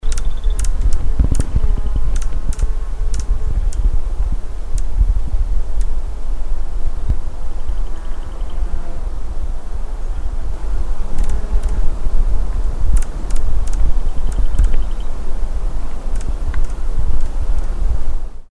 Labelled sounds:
Rufous-capped Thornbill (Chalcostigma ruficeps)
- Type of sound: call
- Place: Wayqechas, Manu Road, Cusco, Peru
- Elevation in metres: 2950
- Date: 2009-04-11 09:00